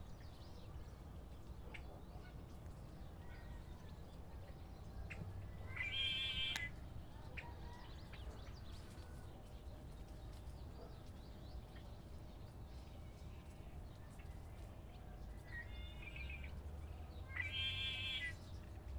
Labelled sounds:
Red-winged Blackbird (Agelaius phoeniceus)
- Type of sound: song